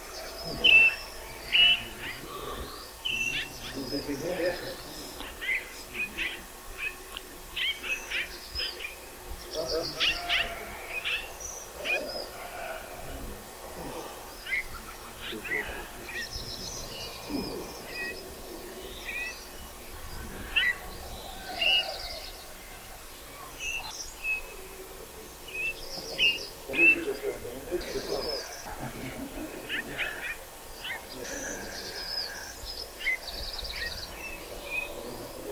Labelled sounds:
White-winged Grosbeak (Mycerobas carnipes)
- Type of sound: call